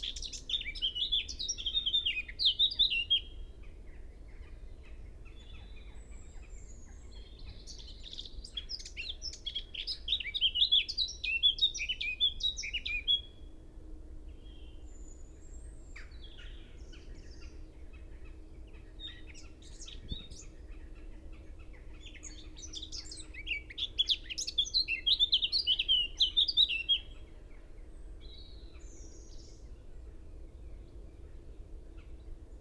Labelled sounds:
Eurasian Blackcap (Sylvia atricapilla)
- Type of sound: song